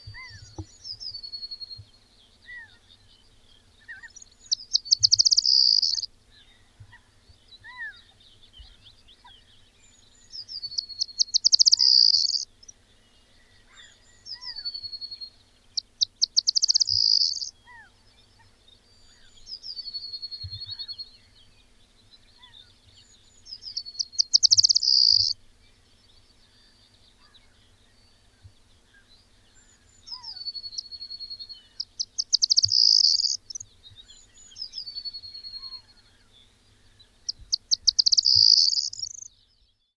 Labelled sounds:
Corn Bunting (Emberiza calandra)
- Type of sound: song